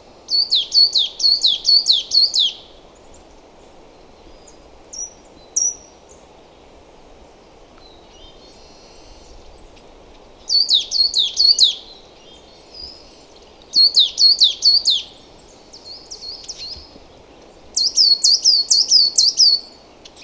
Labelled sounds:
Coal Tit (Periparus ater)
- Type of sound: song